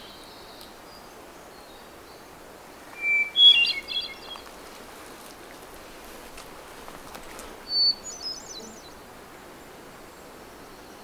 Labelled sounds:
Hermit Thrush (Catharus guttatus)
- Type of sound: song